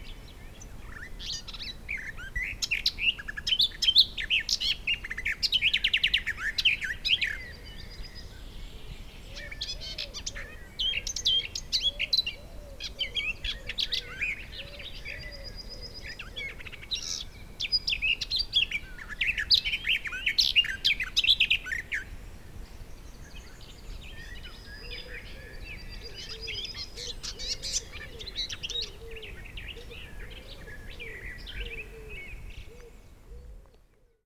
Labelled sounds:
Garden Warbler (Sylvia borin)
- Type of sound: song